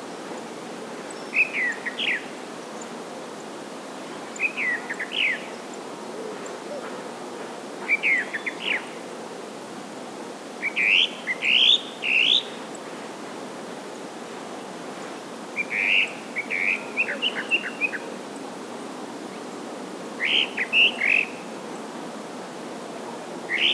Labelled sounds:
Tropical Mockingbird (Mimus gilvus)
- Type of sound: song